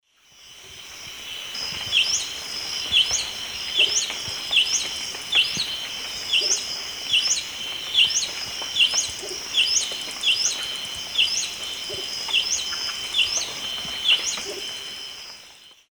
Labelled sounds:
Orange-throated Tanager (Wetmorethraupis sterrhopteron)
- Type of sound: dawn song
- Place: Amazonas: Peñas Blancas (not located), ca. 30 km SW of Urakusa, Peru
- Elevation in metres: 700